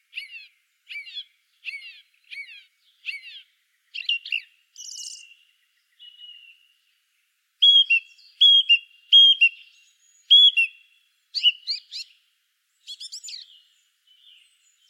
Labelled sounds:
Song Thrush (Turdus philomelos)
- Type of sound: song